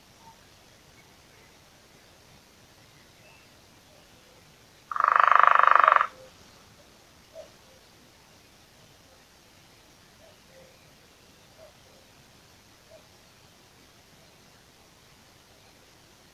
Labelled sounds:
Lesser Spotted Woodpecker (Dryobates minor)
- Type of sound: drumming